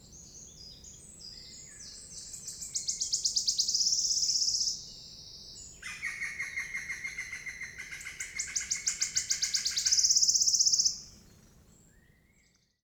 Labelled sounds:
European Green Woodpecker (Picus viridis)
- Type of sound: song
- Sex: male
- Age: adult
- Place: Arrondissement de Poitiers (near Quinçay), Vienne, Nouvelle-Aquitaine, France
- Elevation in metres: 140
- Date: 2011-05-21 07:00
- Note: Mixed forest